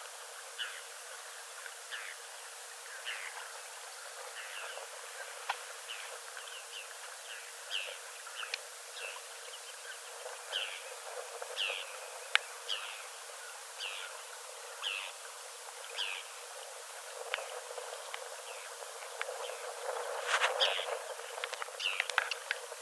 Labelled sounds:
Forster's Tern (Sterna forsteri)
- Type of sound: call